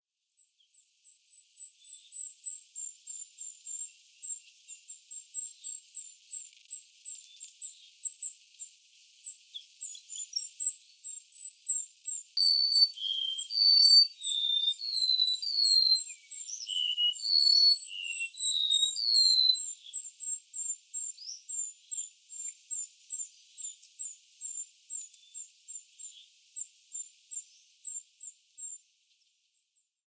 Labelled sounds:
Golden-bellied Gerygone (Gerygone sulphurea)
- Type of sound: begging call, call
- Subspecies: sulphurea
- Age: adult, juvenile
- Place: Mataking Island, Sabah, Malaysia
- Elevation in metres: 10
- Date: 2023-09-20 14:00